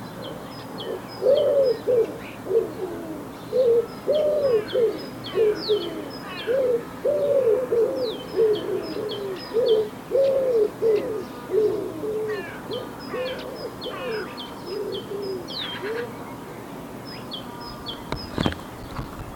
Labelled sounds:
Common Wood Pigeon (Columba palumbus)
- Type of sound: song